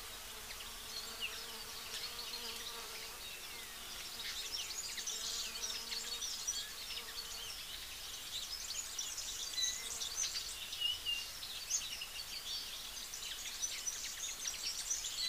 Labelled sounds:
Common Linnet (Linaria cannabina)